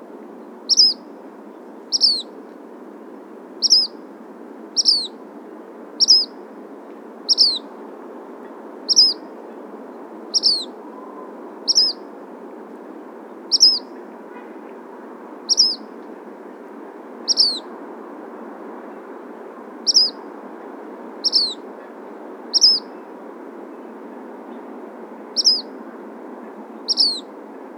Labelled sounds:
Black Phoebe (Sayornis nigricans)
- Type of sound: song